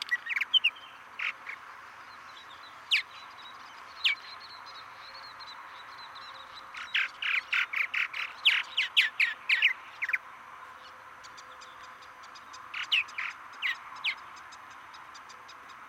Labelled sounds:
Purple Martin (Progne subis)